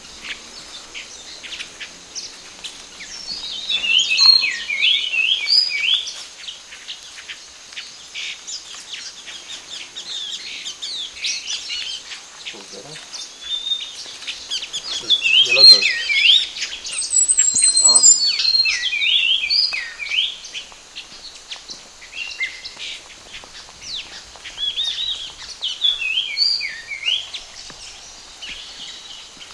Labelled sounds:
Mountain Fulvetta (Alcippe peracensis)
- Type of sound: call, song
- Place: Fraser's Hill, Pahang, Malaysia
- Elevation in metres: 1200
- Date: 2013-09-12 16:00